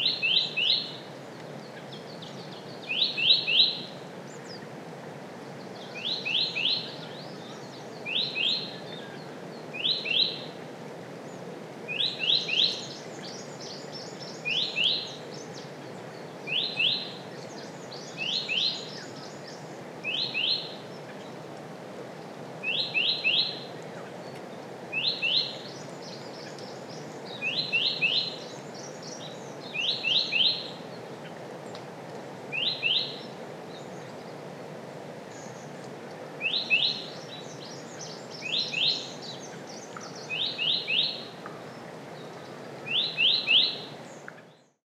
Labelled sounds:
Green Shrike-babbler (Pteruthius xanthochlorus)
- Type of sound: song